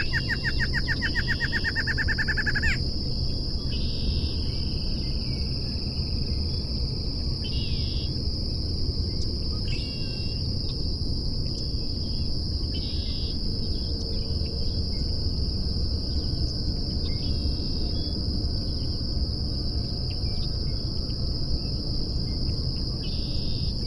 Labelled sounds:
Barred Antshrike (Thamnophilus doliatus)